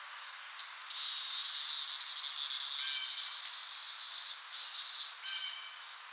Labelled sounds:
Blue Jay (Cyanocitta cristata)
- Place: Hendrix Habitat - Fairview, Williamson County, Tennessee, United States
- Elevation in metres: 260
- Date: 2020-09-08 07:00